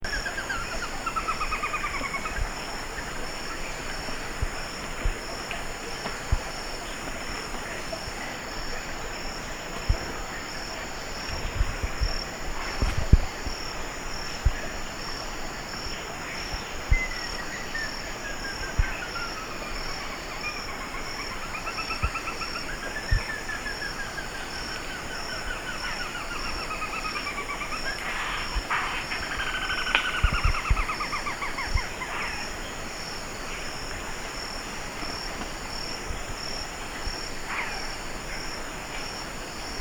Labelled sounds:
Amazonian Barred Woodcreeper (Dendrocolaptes certhia)
- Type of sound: call
- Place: Pantiacolla, Peru
- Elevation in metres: 440
- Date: 2014-07-18 14:30
- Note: Soft vocalizations between two individuals in close proximity